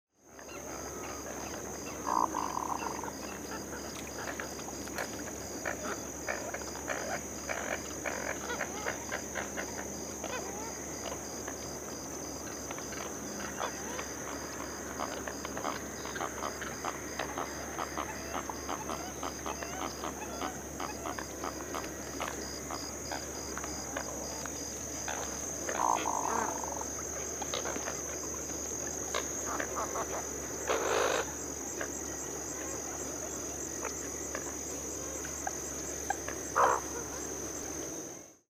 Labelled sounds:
Hooded Merganser (Lophodytes cucullatus)
- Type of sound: call
- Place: Viera Wetlands, Florida, United States
- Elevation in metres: 10
- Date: 2015-12-21 08:34
- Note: male display called three times, recorded twice, then male/female pair met and they swam away from my presence. Last call I'm 99% sure is also from one of them as they swam away